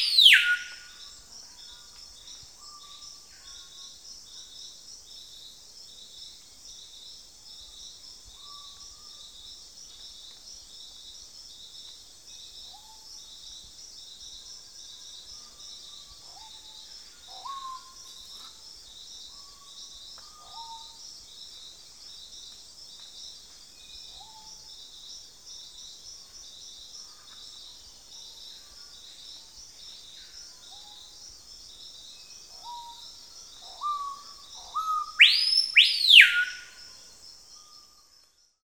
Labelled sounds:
Screaming Piha (Lipaugus vociferans)
- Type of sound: lekking